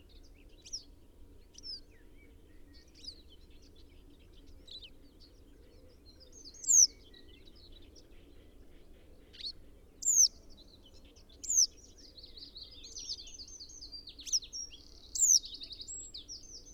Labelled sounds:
Western Yellow Wagtail (Motacilla flava)